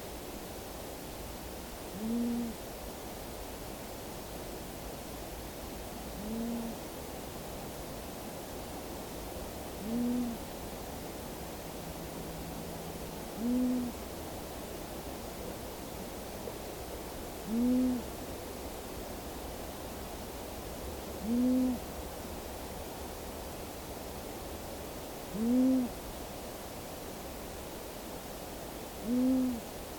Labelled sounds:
Long-eared Owl (Asio otus)
- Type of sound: song